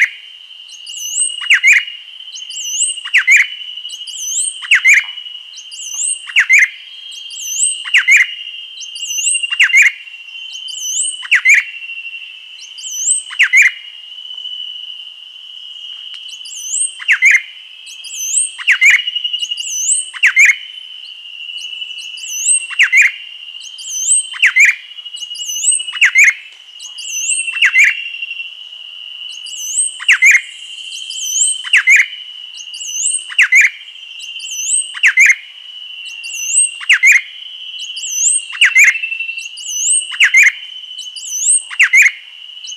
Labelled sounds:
Grey-breasted Wood Wren (Henicorhina leucophrys)
- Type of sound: song